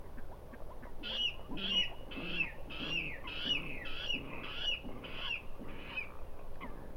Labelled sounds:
Water Rail (Rallus aquaticus)
- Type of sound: song
- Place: Gmina Rogowo, żniński, kujawsko-pomorskie, Poland
- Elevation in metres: 90
- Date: 2020-04-09 21:00